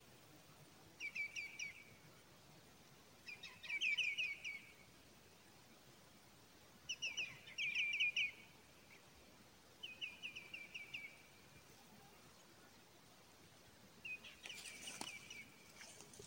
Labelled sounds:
Common Greenshank (Tringa nebularia)
- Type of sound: call, flight call
- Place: Jaruge, Općina Sikirevci, Brodsko-posavska županija, Croatia
- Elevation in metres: 80
- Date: 2020-09-10 18:00